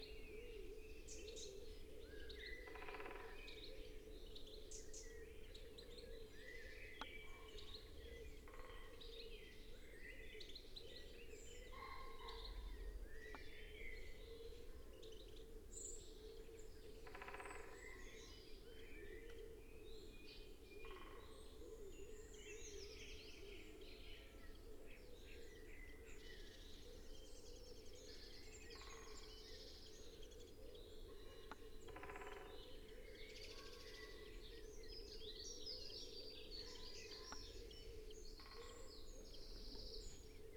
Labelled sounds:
Great Spotted Woodpecker (Dendrocopos major)
- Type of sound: drumming
- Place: Ryedale District, (near West Lutton), North Yorkshire, England, United Kingdom
- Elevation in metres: 110
- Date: 2019-04-13 06:33
- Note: Great spotted wooodpecker drumming ... not filtered ... parabolic ... background noise